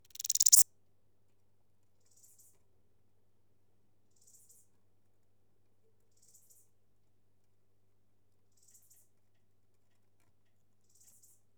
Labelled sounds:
Zapatero's Saddle Bush-cricket (Albarracinia zapaterii)
- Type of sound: calling song
- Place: (Extremadura - Badajoz); below Monasterio de Santa Maria de Tentudia, 2016-07-02 loc 2, Spain
- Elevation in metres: 1000
- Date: 2016-07-02 01:01